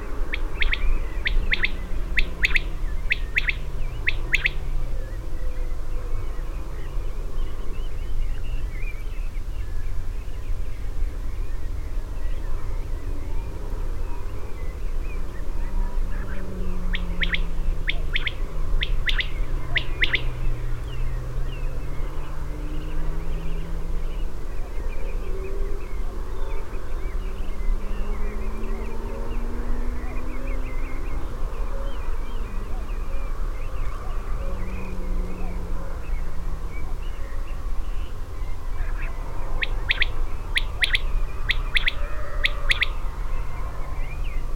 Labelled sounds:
Common Quail (Coturnix coturnix)
- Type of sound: call